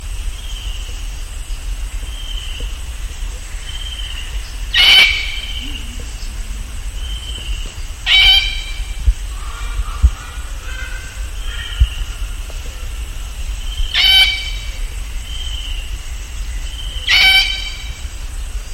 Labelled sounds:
Sulphur-crested Cockatoo (Cacatua galerita)
- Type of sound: call
- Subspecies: triton
- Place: Kuala Kencana, Freeport, Papua, Indonesia
- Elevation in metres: 170
- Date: 1997-01-21 07:57